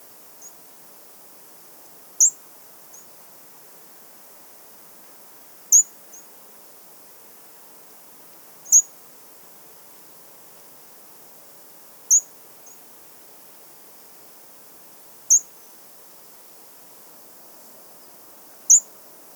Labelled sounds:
Buffy Helmetcrest (Oxypogon stuebelii)
- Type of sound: call